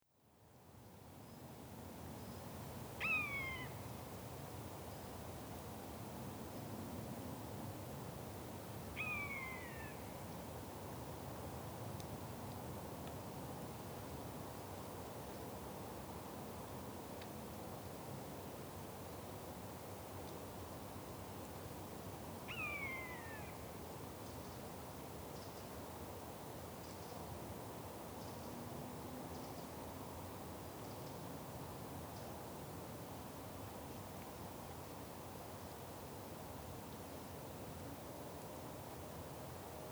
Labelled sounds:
Eurasian Jay (Garrulus glandarius)
- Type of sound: call
- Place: Naturpark Stromberg-Heuchelberg, Baden-Württemberg, Germany
- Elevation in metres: 300
- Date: 2015-12-20
- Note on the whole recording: Single (?) bird on the move in tall coniferous trees. Mixed forest, early afternoon